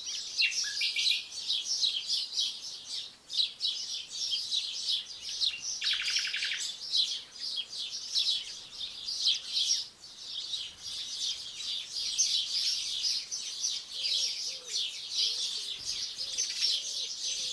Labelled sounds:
House Sparrow (Passer domesticus)